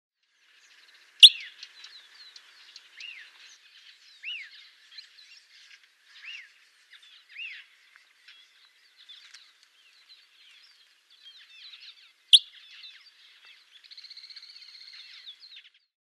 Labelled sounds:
Great Shrike-Tyrant (Agriornis lividus)
- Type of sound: call
- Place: Laguna Sofia, Puerto Natales, XII Región, Chile
- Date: 2018-12-13 08:30